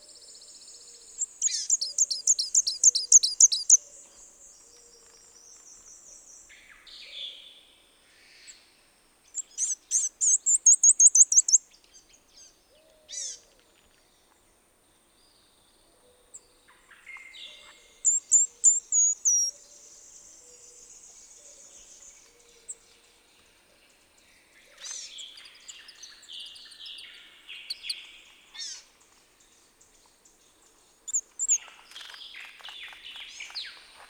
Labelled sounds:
Western Spindalis (Spindalis zena)
- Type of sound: song